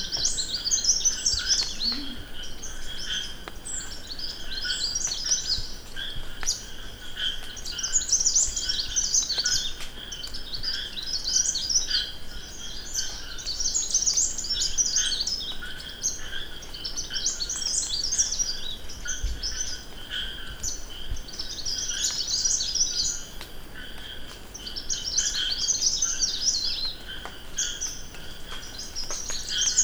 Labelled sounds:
Island Leaf Warbler (Phylloscopus poliocephalus)
- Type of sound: song